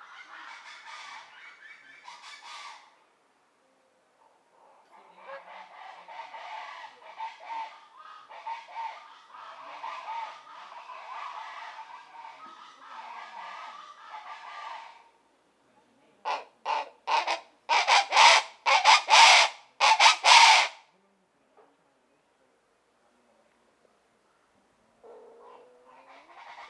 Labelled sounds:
Rufous-headed Chachalaca (Ortalis erythroptera)
- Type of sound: song